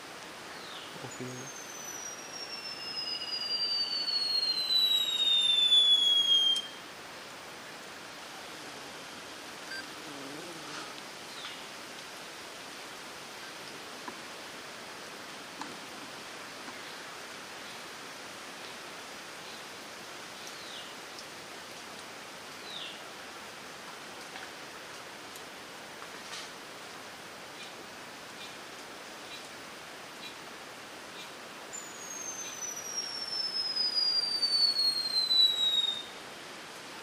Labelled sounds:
Sharpbill (Oxyruncus cristatus)
- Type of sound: song
- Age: adult
- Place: Fazenda São Miguel, Itajá, Goiás, Brazil
- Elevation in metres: 550
- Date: 2023-10-20 12:22
- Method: in the hand